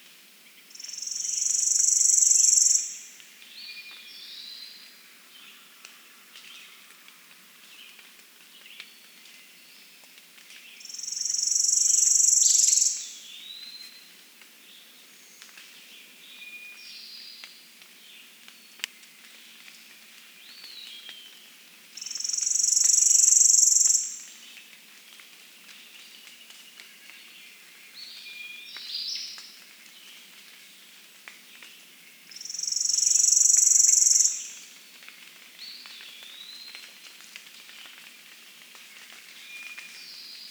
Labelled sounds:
Worm-eating Warbler (Helmitheros vermivorum)
- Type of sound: song